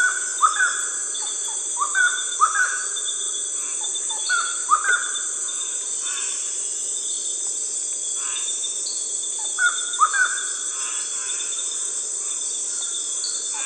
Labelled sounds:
Russet-naped Wood Rail (Aramides albiventris)
- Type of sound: song